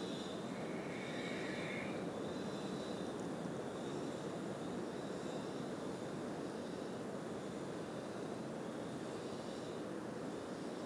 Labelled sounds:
Western Barn Owl (Tyto alba)